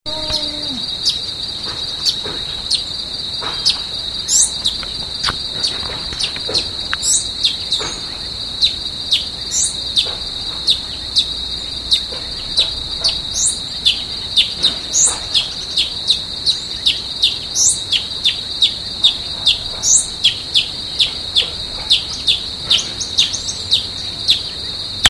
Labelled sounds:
Brazilian Tanager (Ramphocelus bresilia)
- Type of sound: call
- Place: Viçosa, Minas Gerais, Brazil
- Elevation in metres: 800
- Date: 2011-05-10 08:00